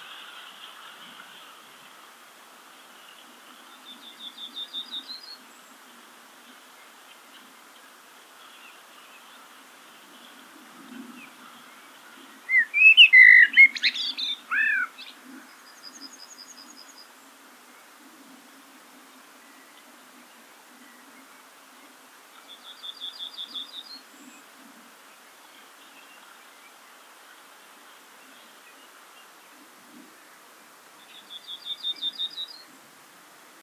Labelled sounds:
Common Blackbird (Turdus merula)
- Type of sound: song